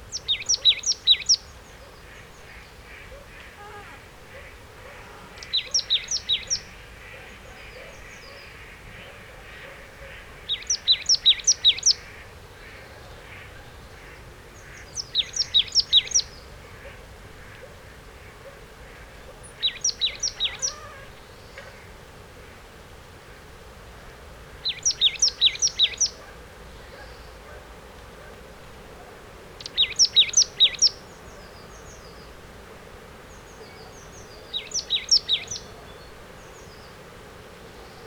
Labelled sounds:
Marsh Tit (Poecile palustris)